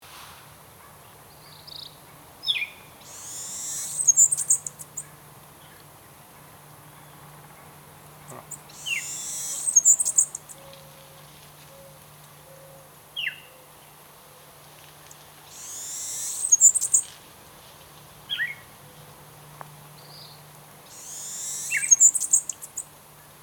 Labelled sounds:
Bananaquit (Coereba flaveola)
- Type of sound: song
- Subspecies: portoricensis
- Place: Coco, Lapa, Salinas, Puerto Rico
- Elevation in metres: 10
- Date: 2022-02-01 10:00